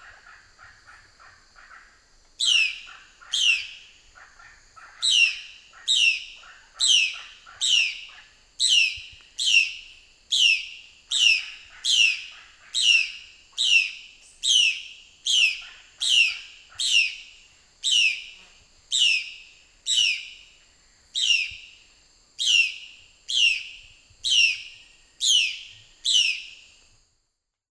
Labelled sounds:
Violaceous Jay (Cyanocorax violaceus)
- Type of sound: call